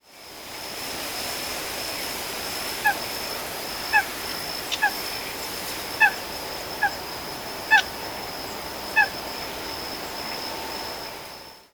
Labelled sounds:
Eurasian Coot (Fulica atra)
- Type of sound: call
- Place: Marjal dels Moros (Sagunt), Valencia, Comunidad Valenciana, Spain
- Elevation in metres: 0
- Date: 2020-06-18 08:29